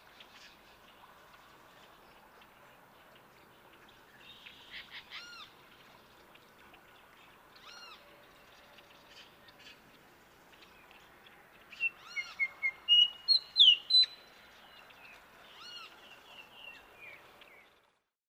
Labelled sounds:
Altamira Oriole (Icterus gularis)